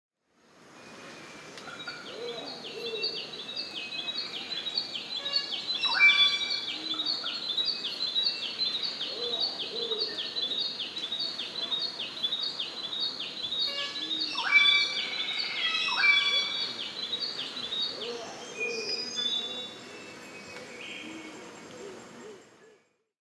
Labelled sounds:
Green-backed Gerygone (Gerygone chloronota)
- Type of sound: song
- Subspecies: chloronota
- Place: near Marandan Weser, Batanta, Indonesia
- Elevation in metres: 30
- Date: 2019-08-24 08:00